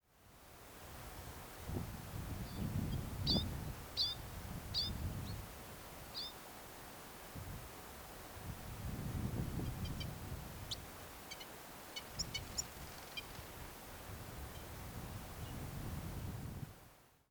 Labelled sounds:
Citril Finch (Carduelis citrinella)
- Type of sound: flight call
- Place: Schlappinerjoch, Gargellen, Bez. Bludenz, Vorarlberg, Austria
- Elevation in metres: 2200
- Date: 2021-10-25 10:45